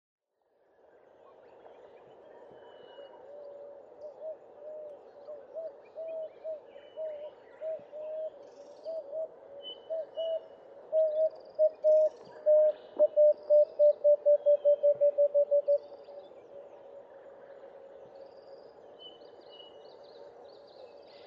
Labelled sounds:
Emerald-spotted Wood Dove (Turtur chalcospilos)
- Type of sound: song
- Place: Mkhuze Game Reserve, Kwazulu-Natal, South Africa
- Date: 2014-11-04 06:00